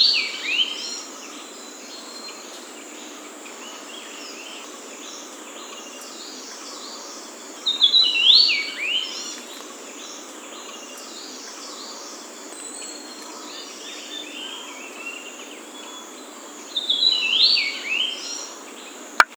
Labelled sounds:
Mountain Fulvetta (Alcippe peracensis)
- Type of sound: song